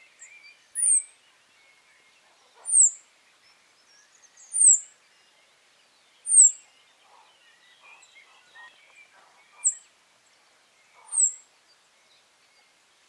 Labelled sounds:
Cirl Bunting (Emberiza cirlus)